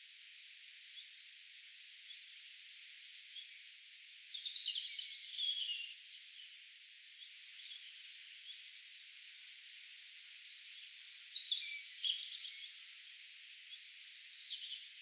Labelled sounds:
European Robin (Erithacus rubecula)
- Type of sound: song